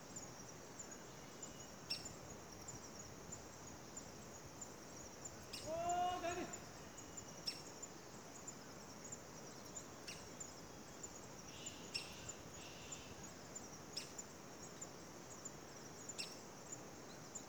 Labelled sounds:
Indian Spotted Creeper (Salpornis spilonota)
- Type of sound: call